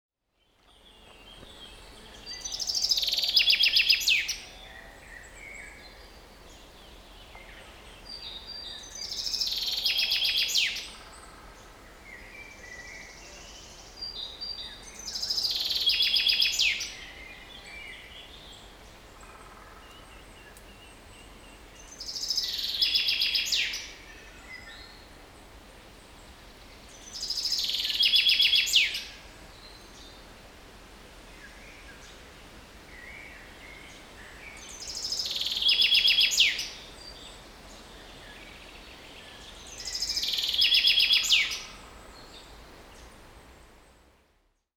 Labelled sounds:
Common Chaffinch (Fringilla coelebs)
- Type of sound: song
- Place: Pécs, Pécs District, Baranya, Hungary
- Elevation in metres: 480
- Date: 2017-05-11 10:30